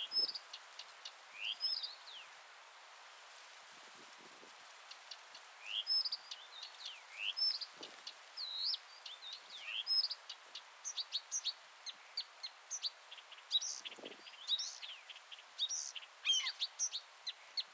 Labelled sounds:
Blyth's Reed Warbler (Acrocephalus dumetorum)
- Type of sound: song